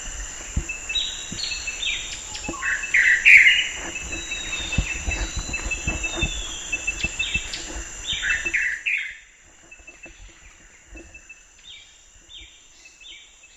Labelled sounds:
Yellow-bearded Greenbul (Criniger olivaceus)
- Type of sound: song